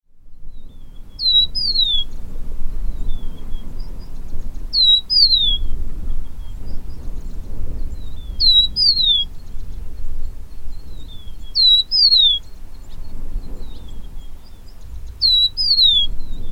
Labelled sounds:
Rufous-naped Lark (Mirafra africana)
- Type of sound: song
- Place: Ezemvelo NR Gauteng, South Africa
- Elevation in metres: 1300
- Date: 2015-12-14 10:00